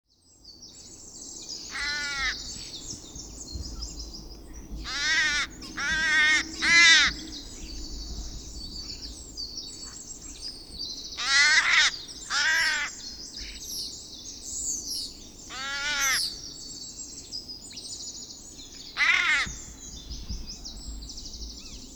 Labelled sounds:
Carrion Crow (Corvus corone)
- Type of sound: alarm call, flight call
- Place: Forêt Domaniale de Rambouillet (near Saint-Léger-en-Yvelines), Yvelines, Île-de-France, France
- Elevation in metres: 160
- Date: 1993-03-12 09:00